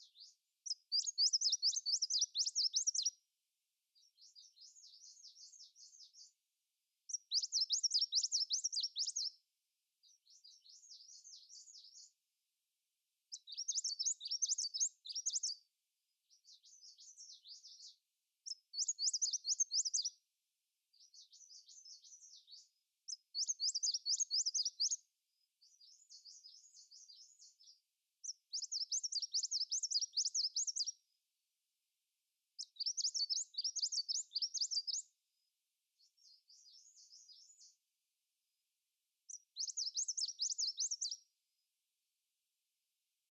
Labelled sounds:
Hartert's Leaf Warbler (Phylloscopus goodsoni)
- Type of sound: song